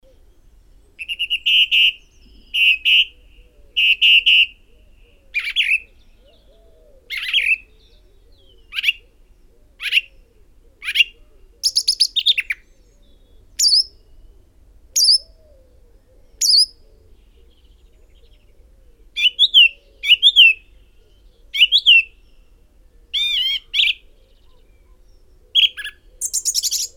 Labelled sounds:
Song Thrush (Turdus philomelos)
- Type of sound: song
- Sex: male
- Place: Ryedale District (near Helperthorpe), North Yorkshire, England, United Kingdom
- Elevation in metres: 80
- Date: 2013-03-14 06:05
- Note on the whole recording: Song thrush singing ... parabolic on tripod ... not filtered ... some traffic noise